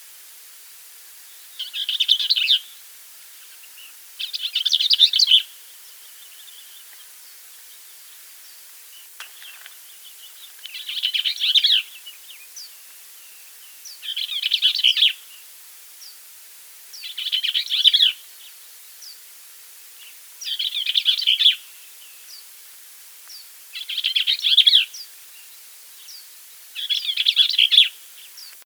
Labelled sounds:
Bell's Vireo (Vireo bellii)
- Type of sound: song